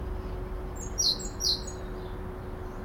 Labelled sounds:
Great Tit (Parus major)
- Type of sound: alarm call
- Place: Sainte-Foy-d'Aigrefeuille, Haute-Garonne, Occitanie, France
- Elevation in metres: 170
- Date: 2019-05-14 07:00